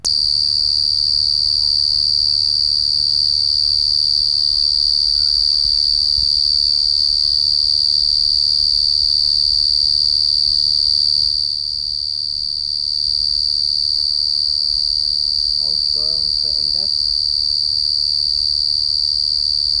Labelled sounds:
Tarbinskiellus portentosus
- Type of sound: calling song
- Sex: male
- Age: adult
- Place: Selangor, Ulu Gombak Field Study Centre, 20 km NW Kuala Lumpur, Malaysia
- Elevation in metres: 260
- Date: 1981-04-12 20:00
- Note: Filename: brpo8101.wav; tape no.: U25/81g; Temperatur geschaetzt